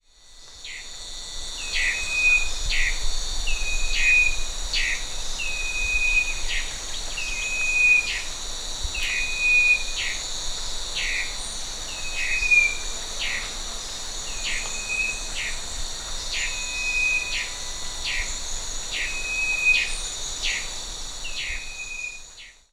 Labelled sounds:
Black-headed Tailorbird (Orthotomus nigriceps)
- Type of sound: call, song
- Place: PICOP, Philippines
- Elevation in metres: 150